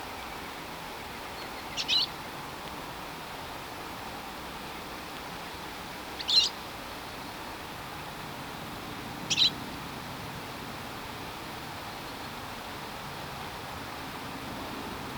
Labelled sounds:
European Goldfinch (Carduelis carduelis)
- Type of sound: call, raspy call
- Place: Davron, Yvelines, Île-de-France, France
- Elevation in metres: 110
- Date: 2021-09-03 07:00